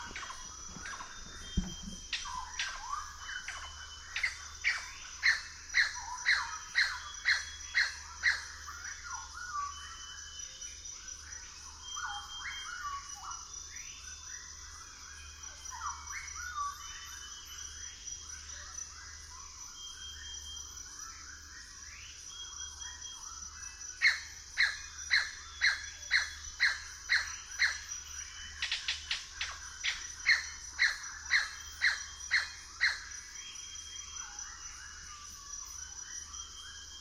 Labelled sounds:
Rufous-bellied Kookaburra (Dacelo gaudichaud)
- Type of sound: call
- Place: Kota Waisai, Kabupaten Raja Ampat, Papua Barat, Indonesia
- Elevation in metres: 30
- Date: 2017-09-05 06:00